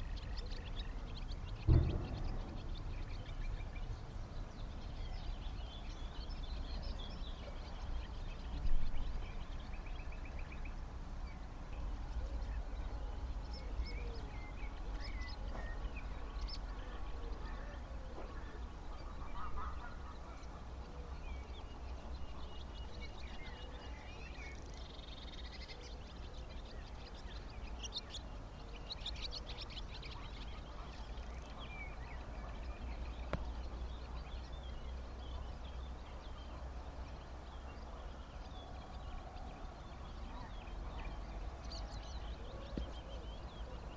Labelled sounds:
Barn Swallow (Hirundo rustica)